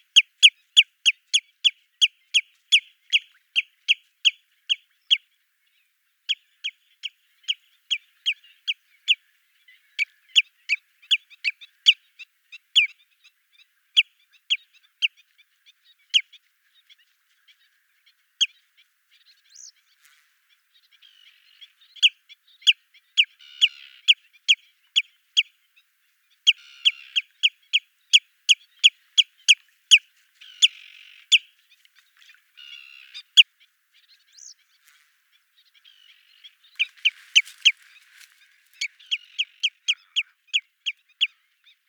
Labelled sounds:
Common Redshank (Tringa totanus)